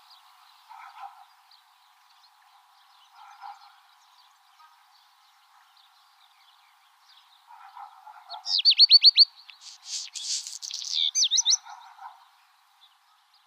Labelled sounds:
Black Redstart (Phoenicurus ochruros)